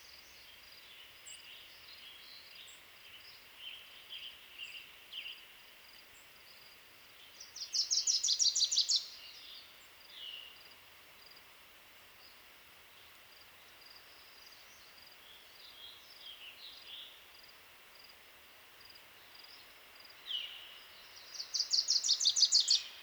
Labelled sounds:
Wilson's Warbler (Cardellina pusilla)
- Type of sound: song